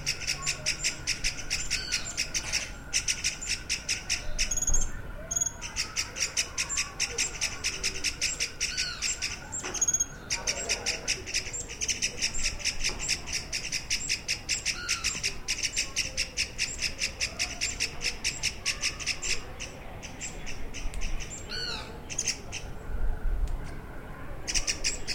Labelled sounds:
Rufous Sibia (Heterophasia capistrata)
- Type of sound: call